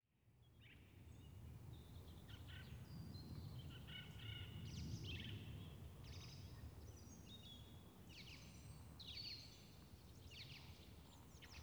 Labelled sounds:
Eurasian Woodcock (Scolopax rusticola)
- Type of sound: song
- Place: Naturpark Stromberg-Heuchelberg, Baden-Württemberg, Germany
- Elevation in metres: 300
- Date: 2023-05-01 21:19